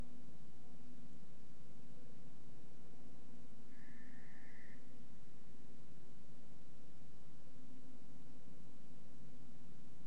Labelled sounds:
Western Barn Owl (Tyto alba)
- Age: adult
- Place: Bäerbuerg, Gréiwemaacher, Distrikt Gréiwemaacher, Luxembourg
- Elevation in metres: 280
- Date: 2020-10-22 05:00
- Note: Recorded using SMM by Wildlife Acoustics near an Orchard and Village